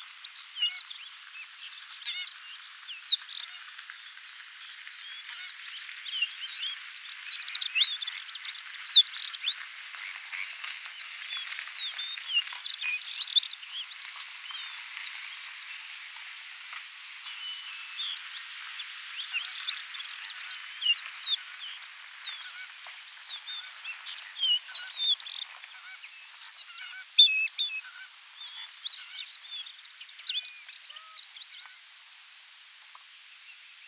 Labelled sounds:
Spectacled Warbler (Curruca conspicillata)